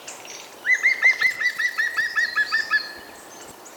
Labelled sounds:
European Green Woodpecker (Picus viridis)
- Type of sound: song
- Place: Neuendorf, Gäu, Solothurn, Switzerland
- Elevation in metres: 480
- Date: 2017-02-19 14:57